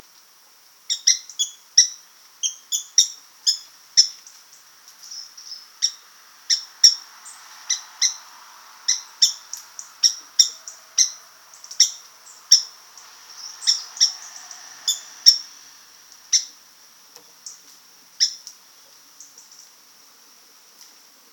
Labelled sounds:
Water Rail (Rallus aquaticus)
- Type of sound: alarm call, call, short calls
- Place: Armorique Natural Regional Park (near Ouessant), Finistère, Bretagne, France
- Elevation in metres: 30
- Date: 2021-11-11 08:00